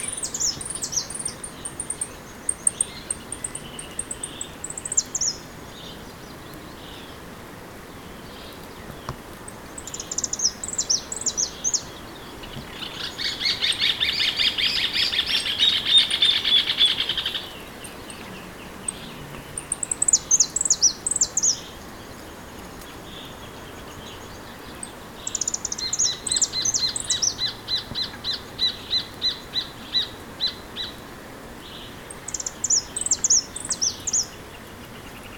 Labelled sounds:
Saffron Finch (Sicalis flaveola)
- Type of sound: song